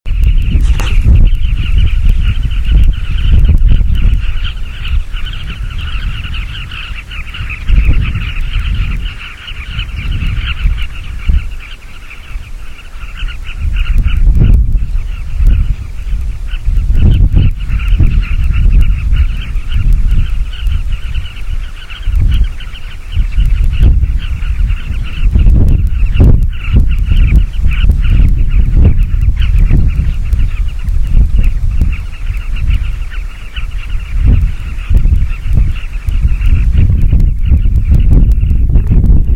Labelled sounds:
Southern Carmine Bee-eater (Merops nubicoides)
- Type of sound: call
- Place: Sesheke, Caprivi, Namibia
- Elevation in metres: 950
- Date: 2011-10-25 10:00
- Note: Large breeding colony on the Zambezi River